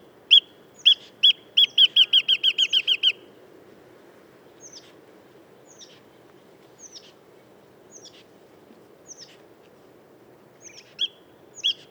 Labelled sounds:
Wrentit (Chamaea fasciata)